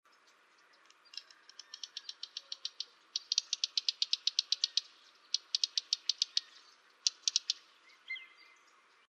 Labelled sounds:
Green Kingfisher (Chloroceryle americana)
- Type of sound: call
- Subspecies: hachisukai
- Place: Presa Chiculi, Rio Yaqui, Sonora, Mexico
- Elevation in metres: 40
- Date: 2014-12-12 07:45